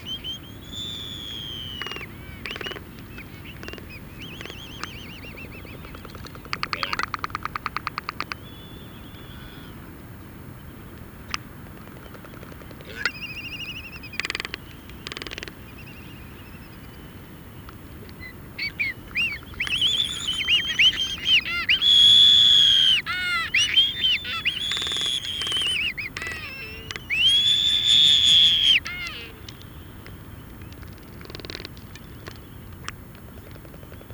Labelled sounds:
Black-footed Albatross (Phoebastria nigripes)
- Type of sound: call